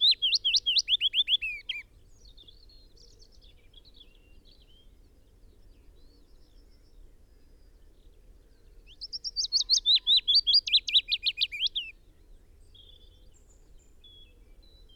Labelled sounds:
Willow Warbler (Phylloscopus trochilus)
- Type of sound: song